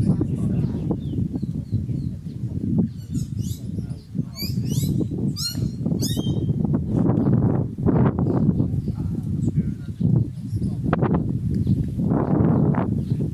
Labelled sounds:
Carib Grackle (Quiscalus lugubris)